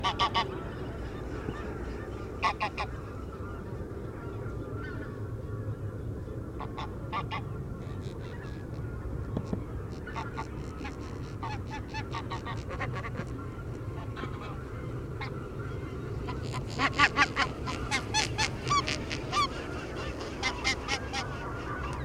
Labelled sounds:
Greylag Goose (Anser anser)
- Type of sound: call
- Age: adult
- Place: Arrondissement Diksmuide (near Diksmuide), West Flanders, Flanders, Belgium
- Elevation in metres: 0
- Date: 2022-02-27 10:00
- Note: AUDACITY : Pas de réglages. Laissé dans son jus. Juste retiré ce passage d'un rush plus long